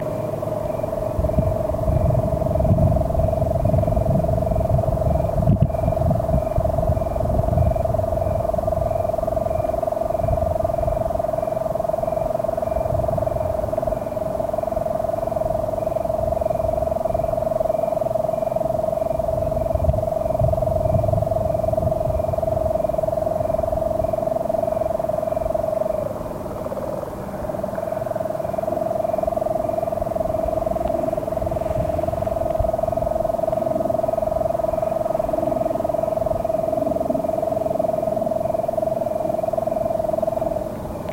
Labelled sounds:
Lesser Nighthawk (Chordeiles acutipennis)
- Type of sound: call
- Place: San Gabriel River, Duarte, Los Angeles County, California, United States
- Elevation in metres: 200
- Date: 2014-05-01 20:17
- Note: Recorded in alluvial scrub at dusk with an Olympus LS-10S equipped with a Sennheiser ME67 microphone. The bird was stationary on the ground. Modifications to the file: none